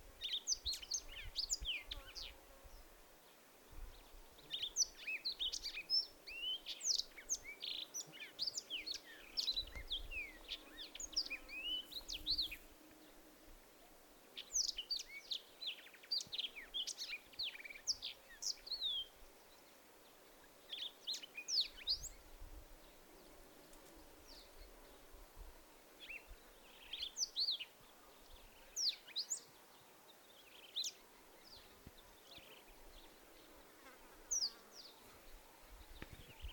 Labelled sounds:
Black-throated Canary (Crithagra atrogularis)
- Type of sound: song